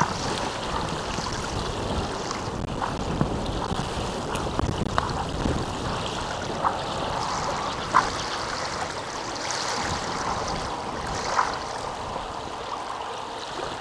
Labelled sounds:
Greater Scaup (Aythya marila)
- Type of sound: call